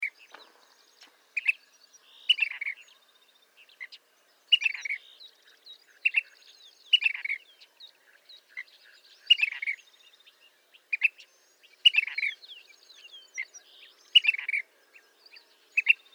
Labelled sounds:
Ash-throated Flycatcher (Myiarchus cinerascens)
- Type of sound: dawn song
- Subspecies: cinerascens
- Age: adult
- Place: Whitewater Draw WA, near McNeal, Cochise Co, Arizona, United States
- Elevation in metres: 1200
- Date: 2020-05-10 05:04
- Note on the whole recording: interval shortened at 2:10; dawn song from inside a short (2 m) mesquite on open flats; not seen